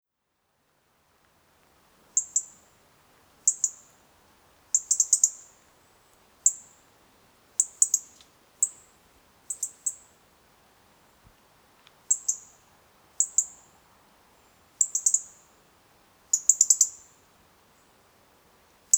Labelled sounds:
European Robin (Erithacus rubecula)
- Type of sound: alarm call
- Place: Naturpark Stromberg-Heuchelberg, Baden-Württemberg, Germany
- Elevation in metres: 320
- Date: 2014-10-08